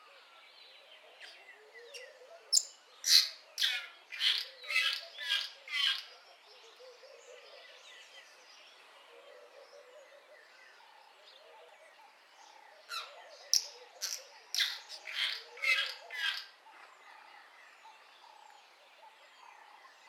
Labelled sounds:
Lesser Striped Swallow (Cecropis abyssinica)
- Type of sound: song
- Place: Grahamstown, Western District, Eastern Cape, South Africa
- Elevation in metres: 600
- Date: 2019-10-04 07:30